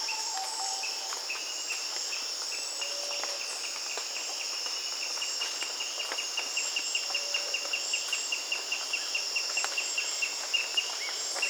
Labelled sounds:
Yellow-billed Jacamar (Galbula albirostris)